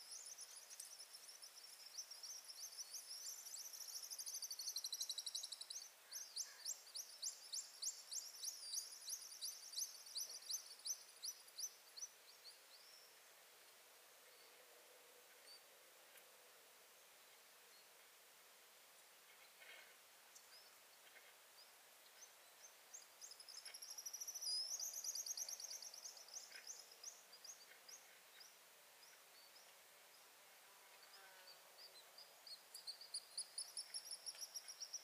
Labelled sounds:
Pigeon Guillemot (Cepphus columba)